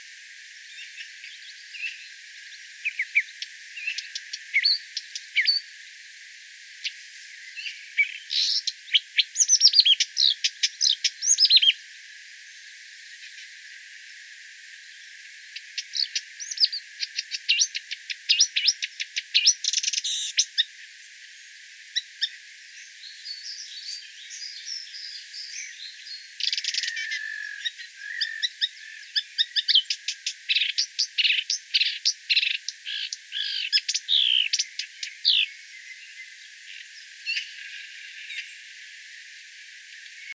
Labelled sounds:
Marsh Warbler (Acrocephalus palustris)